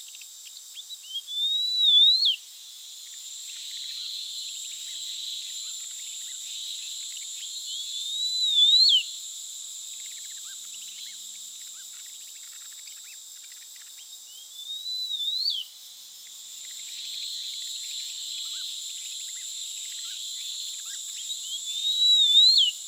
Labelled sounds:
Sunda Bush Warbler (Horornis vulcanius)
- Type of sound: song